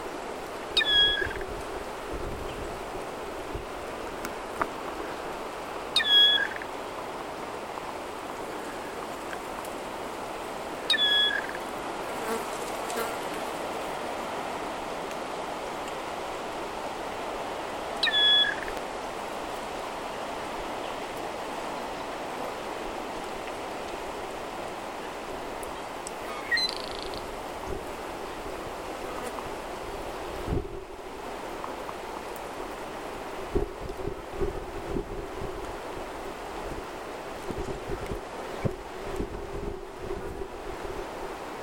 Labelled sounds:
Mosque Swallow (Cecropis senegalensis)
- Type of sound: song
- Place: Manyoni, Singida, Tanzania
- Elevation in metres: 1400
- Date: 2014-08-31 09:30
- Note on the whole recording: Singing from the top of a small tree after its mate has just left the tree. Record filtered and edited because of strong wind